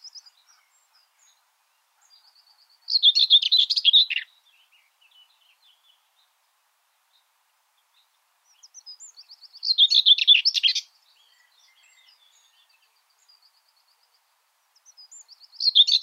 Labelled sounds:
Common Whitethroat (Curruca communis)
- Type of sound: song